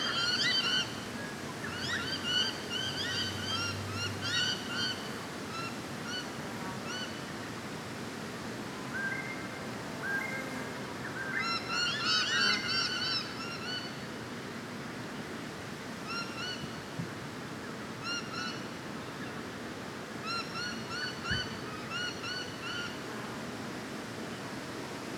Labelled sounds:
Noisy Miner (Manorina melanocephala)
- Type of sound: call